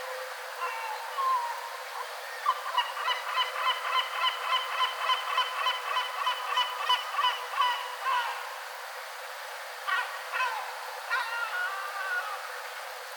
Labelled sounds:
Yellow-legged Gull (Larus michahellis)
- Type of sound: alarm call, call, flight call, long call
- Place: Genova, Città Metropolitana di Genova, Liguria, Italy
- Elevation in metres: 10
- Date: 2020-11-21 07:23